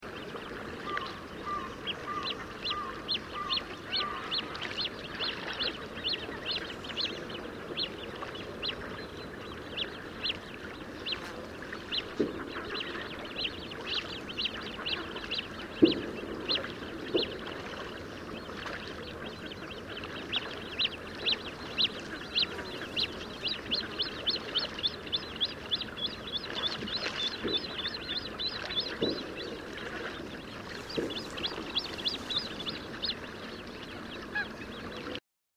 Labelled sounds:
Eurasian Coot (Fulica atra)
- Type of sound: call
- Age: juvenile
- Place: Birieux, Ain, Auvergne-Rhône-Alpes, France
- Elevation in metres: 280
- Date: 2018-09-09 10:00